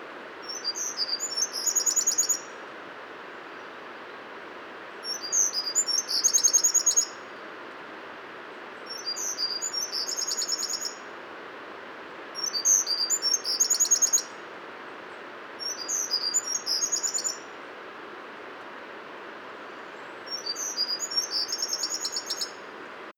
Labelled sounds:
Plumbeous Water Redstart (Phoenicurus fuliginosus)
- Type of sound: song